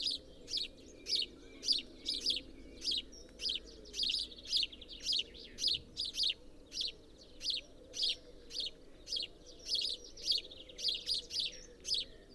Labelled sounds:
House Sparrow (Passer domesticus)
- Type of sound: call